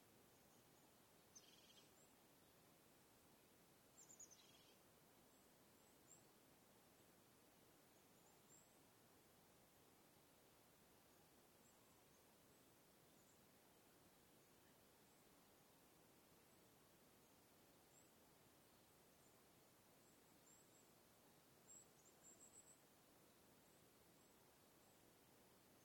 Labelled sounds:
European Crested Tit (Lophophanes cristatus)